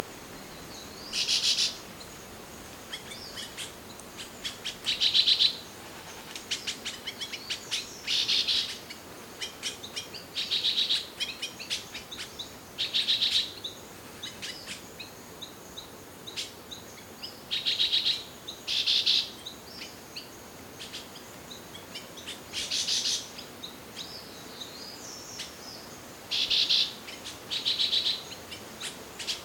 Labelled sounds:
Chestnut-bellied Euphonia (Euphonia pectoralis)
- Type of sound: song
- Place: Santo André, Santo André, State of São Paulo, Brazil
- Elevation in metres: 900
- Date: 2022-09-23 09:30